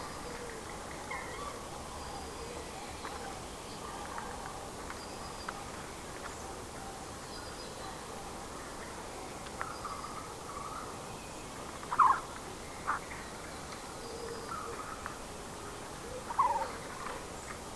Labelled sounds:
Eurasian Jay (Garrulus glandarius)